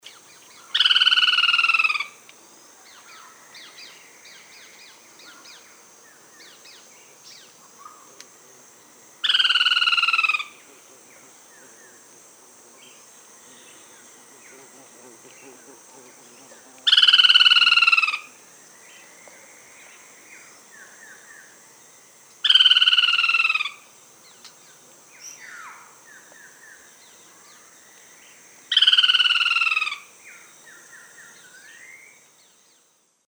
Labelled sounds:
Chestnut-crowned Foliage-gleaner (Automolus rufipileatus)
- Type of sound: Song
- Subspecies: consobrinus
- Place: Reserva Extrativista Alto Juruá. Foz do Tejo, Brazil
- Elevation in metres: 230
- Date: 1999-09-27 12:07
- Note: Open grassy area with bushes